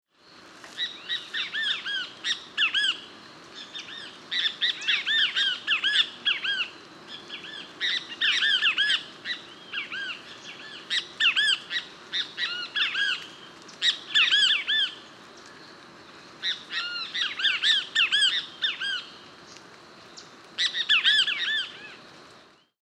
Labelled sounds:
Great Kiskadee (Pitangus sulphuratus)
- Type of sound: song
- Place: Carara NP area, Puntarenas, Costa Rica
- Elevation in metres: 10
- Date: 2010-03-22 16:00